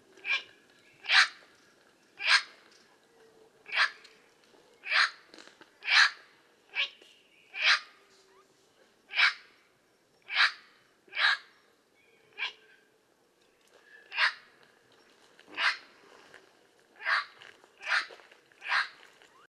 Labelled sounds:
Black-throated Magpie-Jay (Calocitta colliei)
- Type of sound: call
- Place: Cañón Cieneguilla, Alamos, Sonora, MX, Mexico
- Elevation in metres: 400
- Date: 2018-05-14 09:08